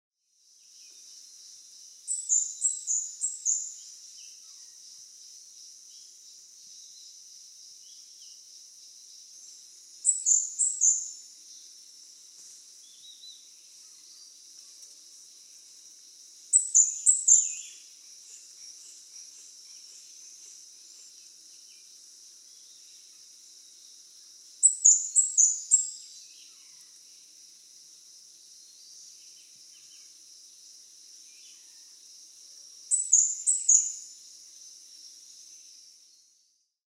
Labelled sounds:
Fire-breasted Flowerpecker (Dicaeum ignipectus)
- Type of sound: song